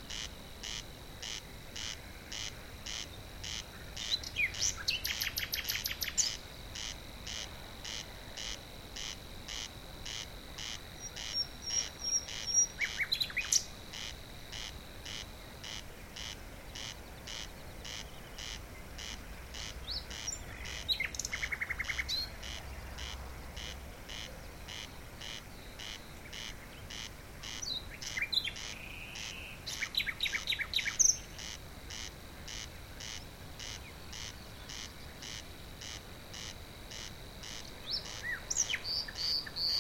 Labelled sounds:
Common Nightingale (Luscinia megarhynchos)
- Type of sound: song